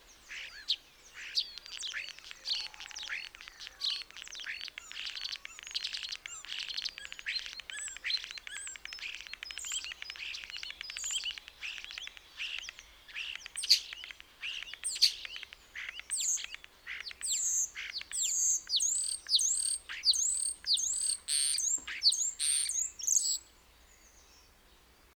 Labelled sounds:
Common Starling (Sturnus vulgaris)
- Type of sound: song